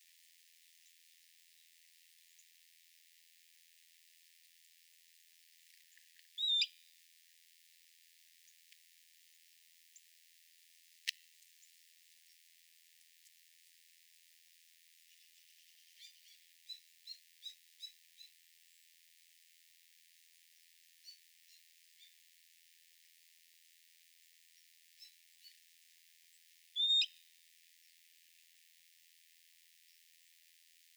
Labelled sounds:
Northern Beardless Tyrannulet (Camptostoma imberbe)
- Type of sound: call